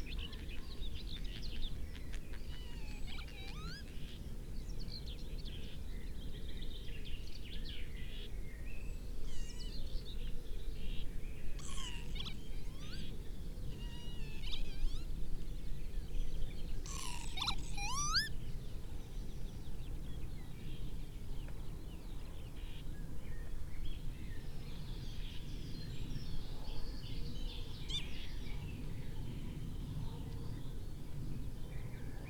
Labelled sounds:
Northern Lapwing (Vanellus vanellus)